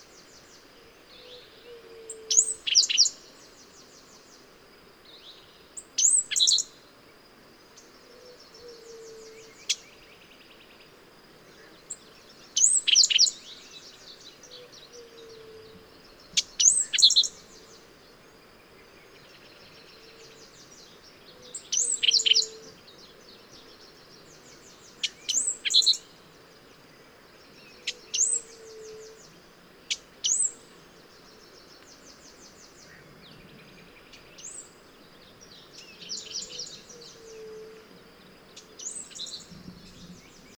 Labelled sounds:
Five-striped Sparrow (Amphispizopsis quinquestriata)
- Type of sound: song